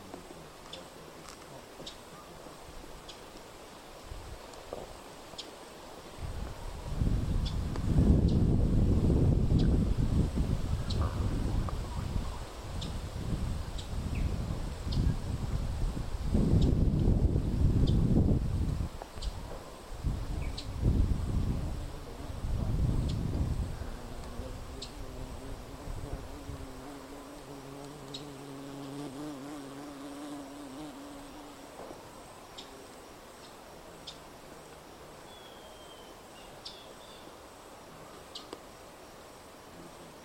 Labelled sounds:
Green-backed Honeyeater (Glycichaera fallax)
- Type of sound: call